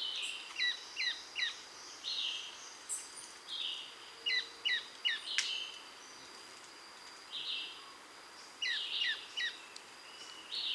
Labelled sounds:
Black-hooded Antwren (Formicivora erythronotos)